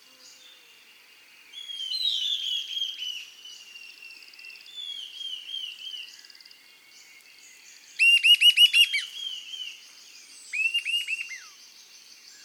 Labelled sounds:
Sibilant Sirystes (Sirystes sibilator)
- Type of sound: song